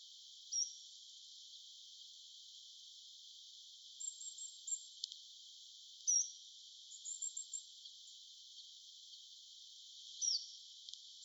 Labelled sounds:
Yellow-browed Warbler (Phylloscopus inornatus)
- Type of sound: call